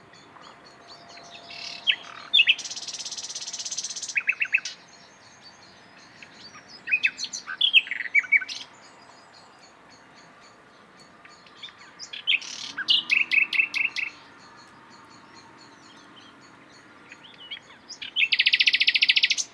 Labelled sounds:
Common Nightingale (Luscinia megarhynchos)
- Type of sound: song